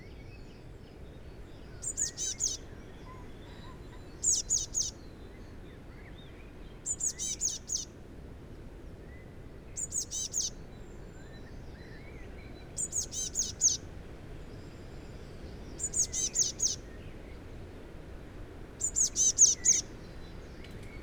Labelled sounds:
Eurasian Blue Tit (Cyanistes caeruleus)
- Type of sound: song